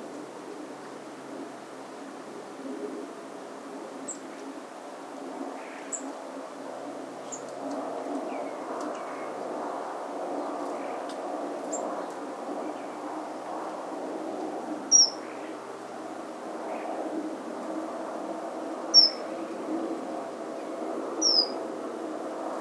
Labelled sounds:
Dunnock (Prunella modularis)
- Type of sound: call